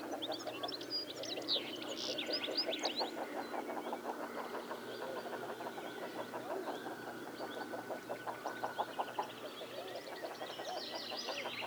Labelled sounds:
Common Eider (Somateria mollissima)
- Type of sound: call